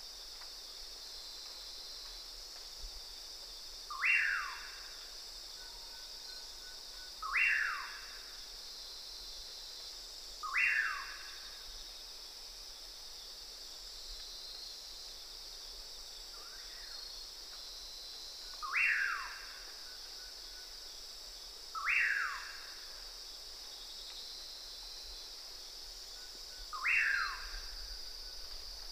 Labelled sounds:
Pauraque (Nyctidromus albicollis)